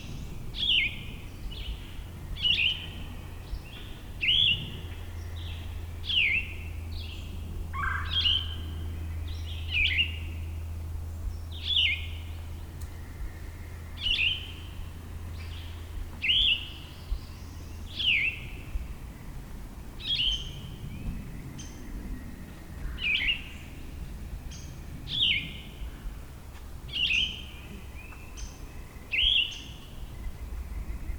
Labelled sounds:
Yellow-throated Vireo (Vireo flavifrons)
- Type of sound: song
- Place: Lawrence Woods SNP, United States
- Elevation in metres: 320
- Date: 2018-05-06 12:50
- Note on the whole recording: Natural vocalizations from the boardwalk